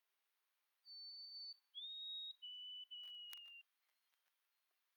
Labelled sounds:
White-throated Sparrow (Zonotrichia albicollis)
- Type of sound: song
- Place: Arrondissement de Saint-Claude (near Les Bouchoux), Jura, Bourgogne-Franche-Comté, France
- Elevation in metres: 900
- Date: 2022-06-04 15:00